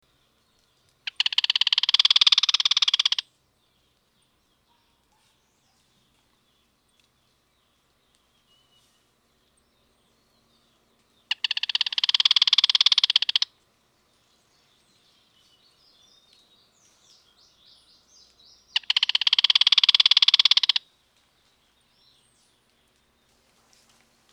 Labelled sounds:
Peruvian Treehunter (Thripadectes scrutator)
- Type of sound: song
- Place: Paty Trail, Huanuco, Peru
- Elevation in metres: 2300
- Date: 2013-11-20 07:00
- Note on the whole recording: song from a single bird in dense cloudforest at the edge of an open area near some buildings, with some bamboo mixed in. While singing the bird was located at about eye level in the densest part of the vegetation